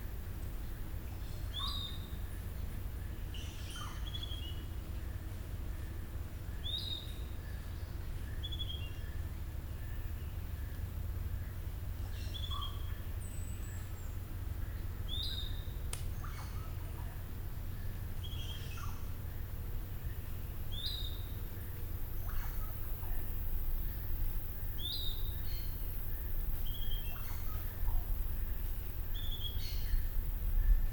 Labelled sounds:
Piratic Flycatcher (Legatus leucophaius)
- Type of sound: song